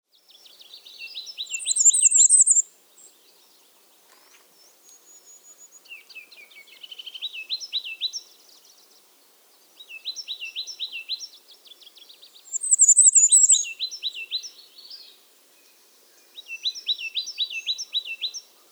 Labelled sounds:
Bay-breasted Warbler (Setophaga castanea)
- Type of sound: song
- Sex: male
- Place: Tourbières de Saint-Just-de-Bretenières, Montmagny, Québec, Canada
- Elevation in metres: 360
- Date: 2017-05-21 07:27
- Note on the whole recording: Male singing from different trees five-seven meters from the ground. Habitat: mature coniferous forest, shrubland